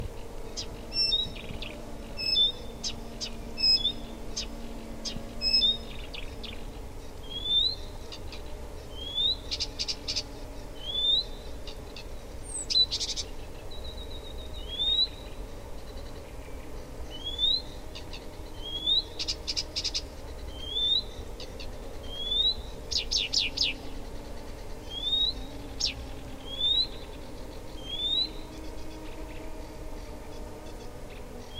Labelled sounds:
Blyth's Reed Warbler (Acrocephalus dumetorum)
- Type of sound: imitation, song
- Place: Rimbo, Stockholms län, Sweden
- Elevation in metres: 20
- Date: 2020-06-24 23:26
- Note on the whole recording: The slow paced song style, the repetitions with many iterations and the characteristic three or four note sequences with a large difference in pitch between consecutive notes makes me convinced this is Acrocephalus dumetorum. What makes the bird so interesting is the regularly recurring mimicries of the closely related, equally masterful, mimic Acrocephalus palustris. Acrocephalus dumetorum and Acrocephalus palustris in part share a common vocabulary of mimicries of European birds, so it's sometimes hard to tell what's original Acrocephalus dumetorum song and what isn't. On a number of instances though, Acrocephalus dumetorum clearly mimics Acrocephalus palustris producing its own unique syllables, not constituting part of Acrocephalus dumetorum's vocabulary. These are in some cases mimicry of only presumed African birds, but in some case mimicry of known and identified African birds such as Dryoscopus cubla. This would be an excellent example of hypermimicry, a term coined in Shrike mimicks warbler mimicking shrike. This is the same individual as the one in XC572385. As timed references still are so unreliable, I won't bother adding any yet. Check out the Forum Topic Timing test for more info on that subject. Here are some cases of mimicry suggested by Magnus Wadstein: 14:25-14:35 sounds Acrocephalus palustris like, possibly with hypermimicry of Melocichla mentalis. 03:57 and 21:32 sounds like Dryoscopus cubla. C:a 10:50-10:55 sounds like Dicrurus adsimilis, but Magnus Wadstein suggests that these could be the asian species like Dicrurus paradiseus or Dicrurus hottentottus